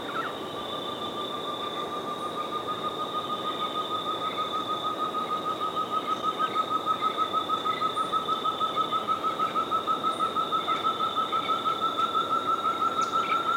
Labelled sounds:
Schwartz's Antthrush (Chamaeza turdina)
- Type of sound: song